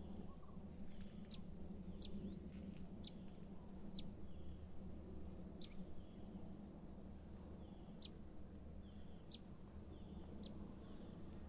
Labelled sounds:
Tickell's Leaf Warbler (Phylloscopus affinis)
- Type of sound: call